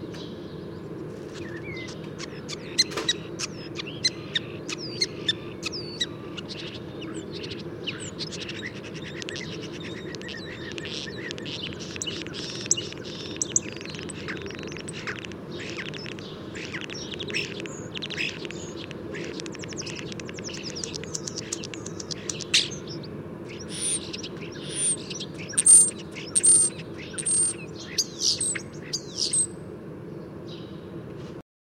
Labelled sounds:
Common Starling (Sturnus vulgaris)
- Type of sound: song